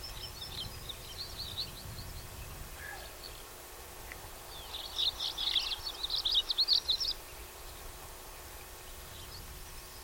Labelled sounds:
Przevalski's Finch (Urocynchramus pylzowi)
- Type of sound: song